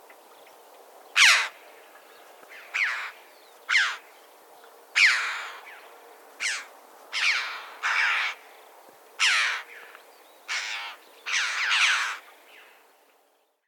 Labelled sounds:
Red-billed Chough (Pyrrhocorax pyrrhocorax)
- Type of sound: flight call
- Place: Leuk, Rotafen (near Leuk), Leuk, Wallis, Switzerland
- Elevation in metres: 950
- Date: 2021-01-26 14:30